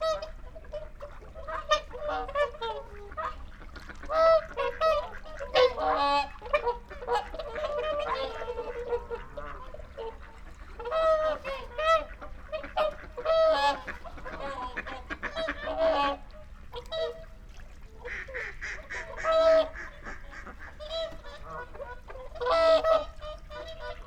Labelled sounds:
Whooper Swan (Cygnus cygnus)